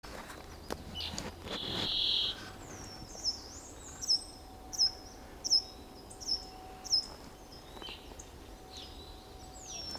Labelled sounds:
Brambling (Fringilla montifringilla)
- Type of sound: call
- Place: Noyabrsk, Gorod Noyabr'sk, Yamalo-Nenetskiy, Russian Federation
- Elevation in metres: 100
- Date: 2018-06-12 06:00